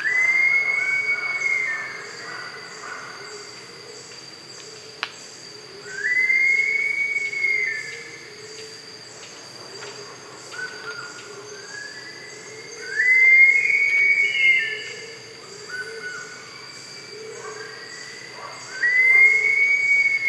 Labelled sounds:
Green-backed Kingfisher (Actenoides monachus)
- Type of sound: song